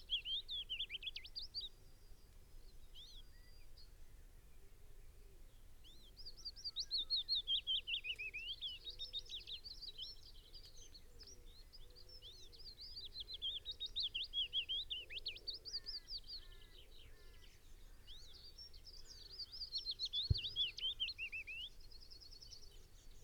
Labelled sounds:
Willow Warbler (Phylloscopus trochilus)